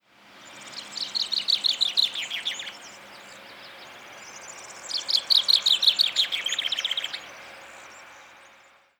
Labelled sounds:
Common Chaffinch (Fringilla coelebs)
- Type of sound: song
- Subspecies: africana
- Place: Qalat -As-Sanan, Kalaa Senan, Kef, Tunisia
- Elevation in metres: 750
- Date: 2016-02-22 08:20